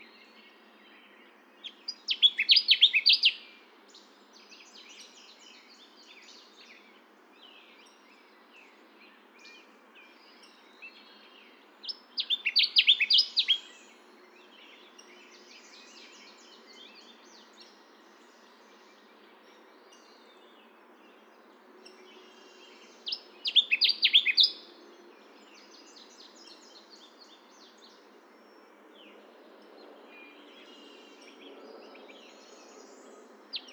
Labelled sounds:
Connecticut Warbler (Oporornis agilis)
- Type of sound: song